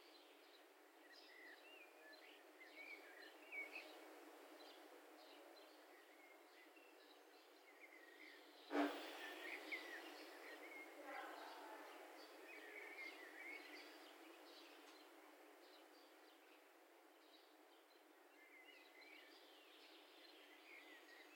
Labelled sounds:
House Sparrow (Passer domesticus)